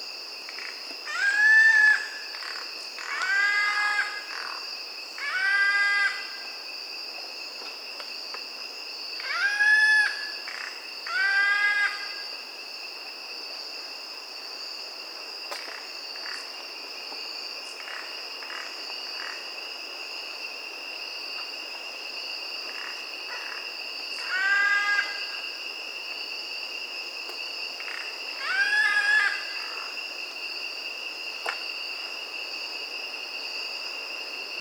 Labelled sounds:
Guianan Toucanet (Selenidera piperivora)